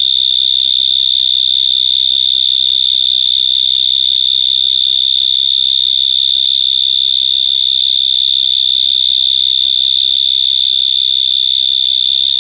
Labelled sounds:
Vineyard Mole-cricket (Gryllotalpa vineae)
- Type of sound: calling song